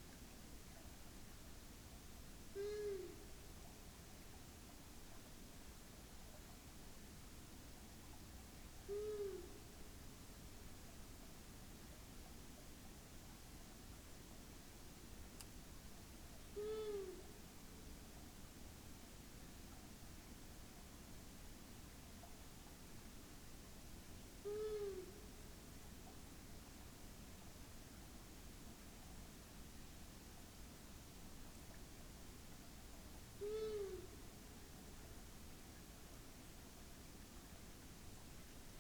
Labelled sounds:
Long-eared Owl (Asio otus)